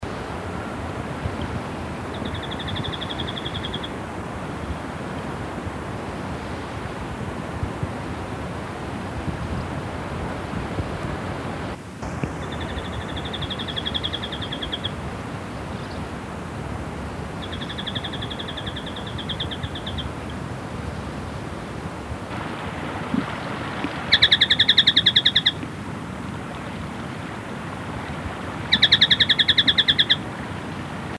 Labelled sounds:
Chusquea Tapaculo (Scytalopus parkeri)
- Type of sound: call
- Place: Azuay: upper Gualaceo-Limón road, Ecuador
- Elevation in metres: 3050
- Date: 1987-06-18
- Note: Tape ref. 1987 VIIIA 15-17, -21, 22-28